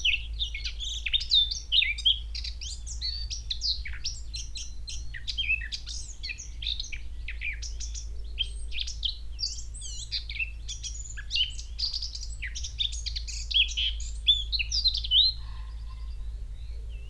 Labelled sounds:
Eurasian Blackcap (Sylvia atricapilla)
- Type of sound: song